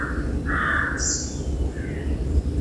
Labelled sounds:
Greenish Warbler (Phylloscopus trochiloides)
- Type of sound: m ASL call, Large Billed Crow call
- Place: IISc Bangalore, India
- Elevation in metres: 920
- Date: 2023-09-13 06:30